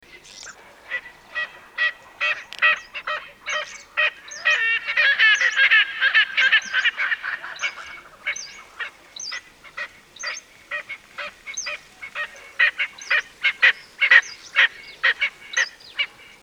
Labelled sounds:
Erckel's Spurfowl (Pternistis erckelii)
- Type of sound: call, song
- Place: Jemma Valley, Ethiopia
- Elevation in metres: 1500
- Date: 2014-12-20 07:00
- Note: natural vocalization; calls and one song from two birds at the top of a cliff surrounded by low, dense brush